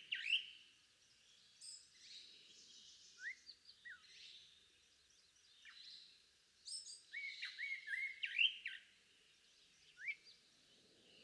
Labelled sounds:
Blue Mockingbird (Melanotis caerulescens)
- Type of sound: song